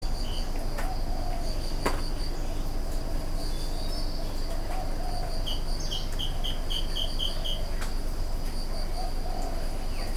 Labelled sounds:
Yellow-bellied Warbler (Abroscopus superciliaris)
- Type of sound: song
- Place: Tambon Mae Win, Amphoe Mae Wang, Chang Wat Chiang Mai, Thailand
- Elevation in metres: 480
- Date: 2016-01-07 06:30